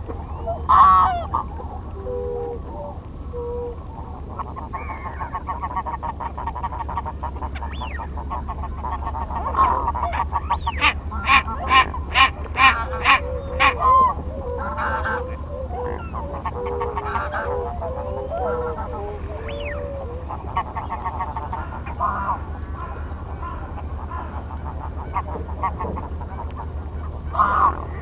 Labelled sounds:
Tundra Swan (Cygnus columbianus)